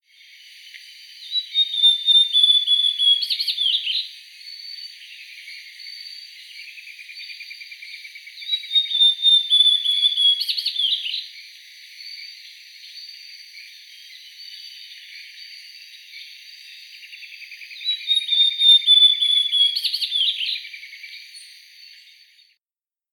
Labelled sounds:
Amazonian Grosbeak (Cyanoloxia rothschildii)
- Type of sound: song
- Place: BDFFP, Amazonas state, Brazil
- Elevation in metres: 110